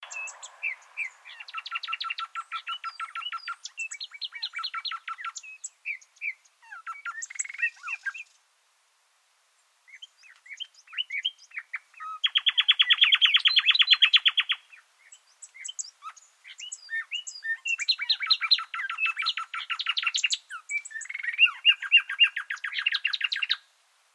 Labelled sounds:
Sepia-brown Wren (Cinnycerthia olivascens)
- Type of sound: song
- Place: ACP Abra Patricia-Alto Nieva, San Martín, Peru
- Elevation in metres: 2300
- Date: 2015-06-20 16:00